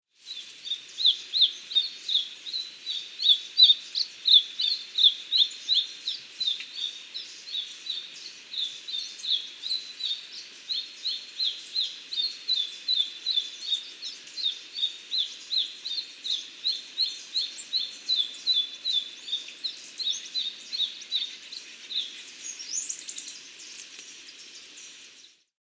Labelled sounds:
Mountain Thrush (Turdus plebejus)
- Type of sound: song
- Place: Mirador de Quetzales, km70 Cerro de la Muerte, San José, Costa Rica
- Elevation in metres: 2750
- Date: 2010-03-17 16:35
- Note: (Background: Sooty-capped Bush Tanager)